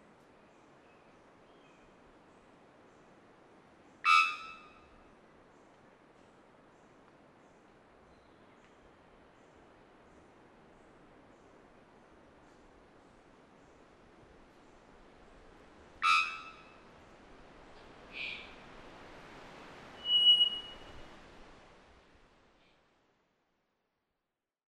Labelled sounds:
Three-wattled Bellbird (Procnias tricarunculatus)
- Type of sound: song